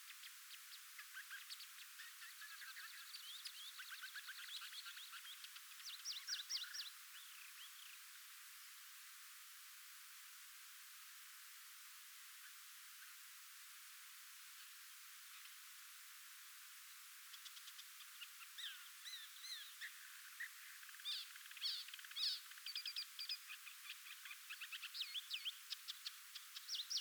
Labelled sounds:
Dusky Warbler (Phylloscopus fuscatus)
- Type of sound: song
- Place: Baikal Ringing Station, Tankhoy, Irkutsk, Russian Federation
- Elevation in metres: 440
- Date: 2018-06-04 07:19
- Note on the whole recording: Volume increase and high pass using Audacity. Also, have cut away silence